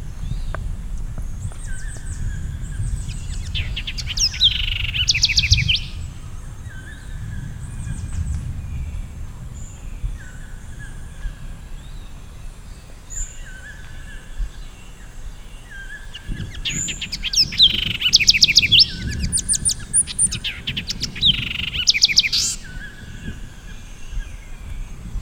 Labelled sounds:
House Wren (Troglodytes aedon)
- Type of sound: song